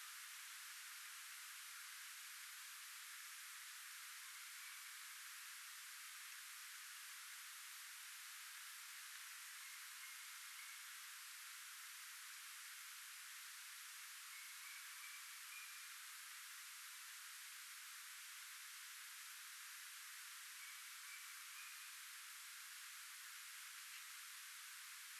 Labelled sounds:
Northern Goshawk (Accipiter gentilis)
- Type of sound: call